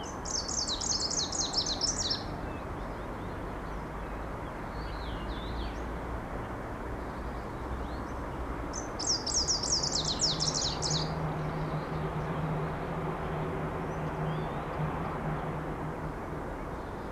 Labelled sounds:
Greenish Warbler (Phylloscopus trochiloides)
- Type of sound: song